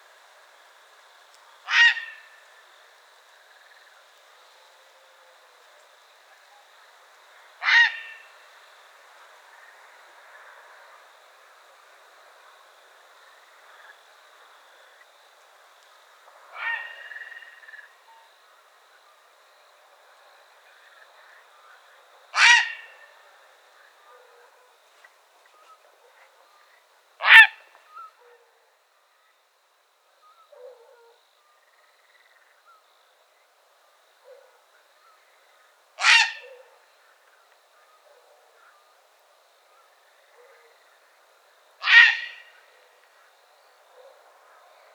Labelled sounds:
Grey Heron (Ardea cinerea)
- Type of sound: flight call
- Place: Magliano in Toscana, Provincia di Grosseto, Toscana, Italy
- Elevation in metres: 130
- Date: 2010-05-08 21:30